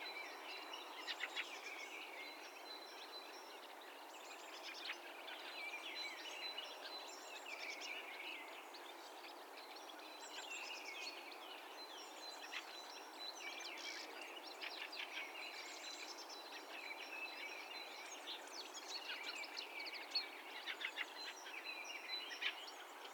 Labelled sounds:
Fieldfare (Turdus pilaris)